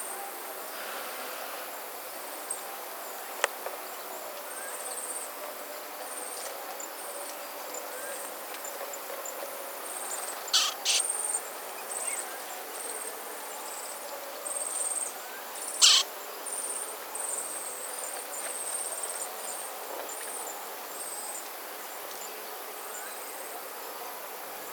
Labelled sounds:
Palmchat (Dulus dominicus)
- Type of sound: alarm call